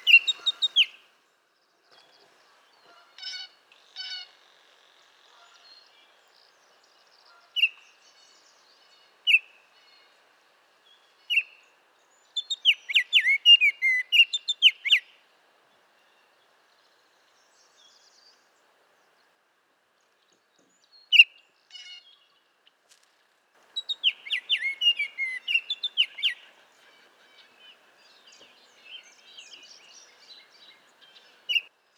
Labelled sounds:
Baltimore Oriole (Icterus galbula)
- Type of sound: call, subsong
- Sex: male
- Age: adult
- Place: Tawas Point State Park (near East Tawas), Iosco County, Michigan, United States
- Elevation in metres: 180
- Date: 2023-05-18 09:36
- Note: interval shortened at 0:23; subsong of 1-yr-old male